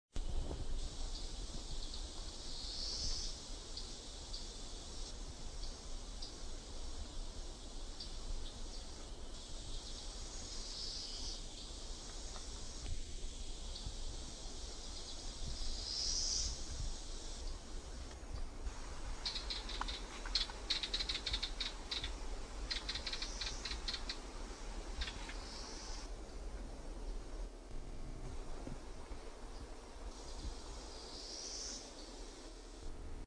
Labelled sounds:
Coraya Wren (Pheugopedius coraya)
- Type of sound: call
- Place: Lower escalera, Bolivar, Venezuela
- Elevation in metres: 700
- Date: 2007-05-23 16:30